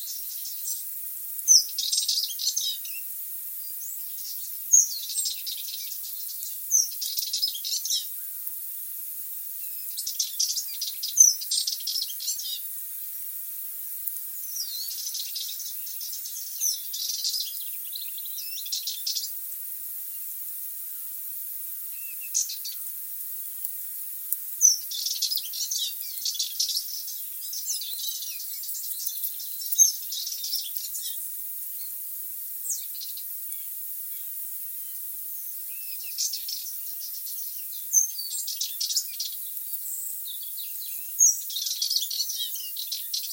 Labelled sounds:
Sardinian Warbler (Curruca melanocephala)